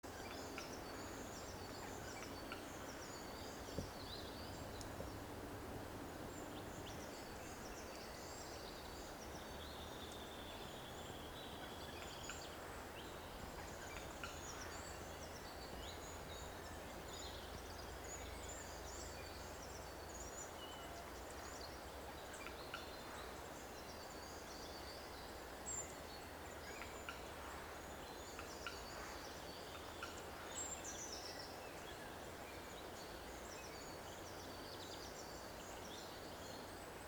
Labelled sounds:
Eurasian Jay (Garrulus glandarius)
- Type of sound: song
- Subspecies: hyrcanus
- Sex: male
- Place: Lerik, Ardabil Province, Azerbaijan
- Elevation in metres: 1100
- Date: 2019-04-05 14:00